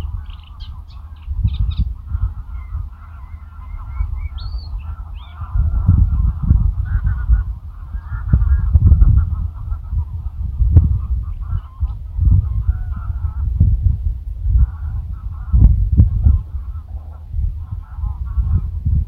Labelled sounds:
Moustached Warbler (Acrocephalus melanopogon)
- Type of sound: song